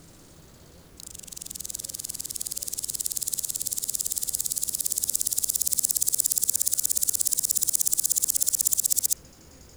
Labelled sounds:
Woodland Grasshopper (Omocestus rufipes)
- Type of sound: calling song
- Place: Eijs, Railway verge Eijs, Netherlands
- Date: 1992-08-16